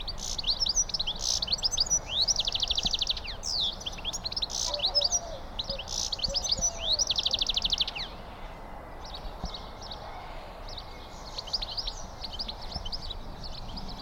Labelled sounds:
European Goldfinch (Carduelis carduelis)
- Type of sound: song
- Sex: male
- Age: adult
- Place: Hawkinge, Kent, England, United Kingdom
- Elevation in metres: 160
- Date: 2022-05-15 07:00